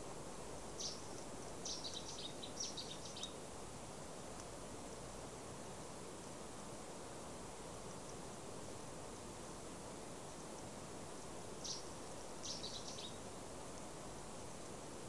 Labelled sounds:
Cetti's Warbler (Cettia cetti)
- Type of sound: song